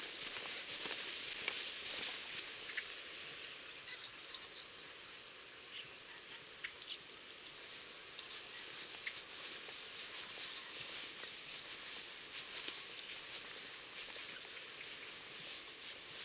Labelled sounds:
European Robin (Erithacus rubecula)
- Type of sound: aberrant, call
- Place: National Nature Reserve of the Somme (near Saint-Quentin-en-Tourmont), Somme, Hauts-de-France, France
- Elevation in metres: 10
- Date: 2023-02-04 09:00